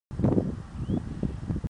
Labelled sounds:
Pacific Golden Plover (Pluvialis fulva)
- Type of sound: flight call
- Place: Baubigny, Côte-d'Or, Côte-d'Or, Burgundy, France
- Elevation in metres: 550
- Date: 2014-08-21 16:00
- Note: Vagrant bird, initially identified as a golden plover (female type breeding plumage). It was recorded as it was flushed from dry fields